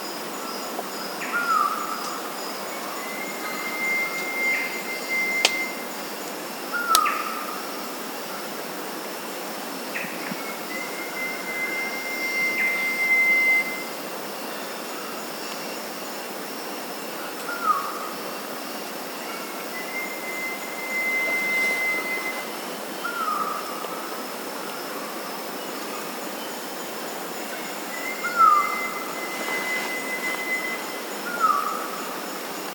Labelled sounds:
Chestnut-backed Jewel-babbler (Ptilorrhoa castanonota)
- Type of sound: song
- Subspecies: pulchra
- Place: Varirata National Park, National Capital District, Papua New Guinea
- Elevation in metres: 780
- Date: 2007-07-01 12:47